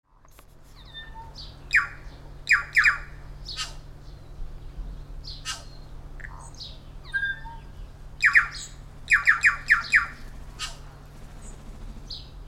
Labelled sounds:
New Zealand Bellbird (Anthornis melanura)
- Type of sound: duet, song
- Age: adult
- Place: Cobb Valley, Golden Bay, Tasman District, Tasman, New Zealand
- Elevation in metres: 850
- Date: 2014-01-10 14:00
- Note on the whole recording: Dueting pair of bellbirds, recorded up the Cobb Valley in Golden Bay, Tasman District